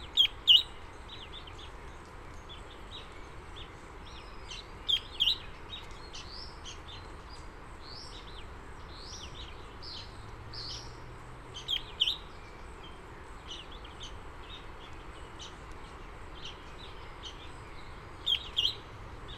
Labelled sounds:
Ferruginous Antbird (Drymophila ferruginea)